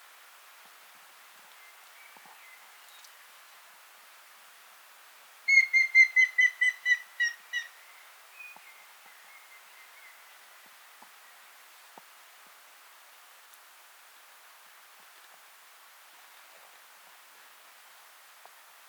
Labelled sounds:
Grey-headed Woodpecker (Picus canus)
- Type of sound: song
- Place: Nowy Sącz, Nowy Sącz, Małopolskie, Poland
- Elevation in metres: 280
- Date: 2021-04-02 17:00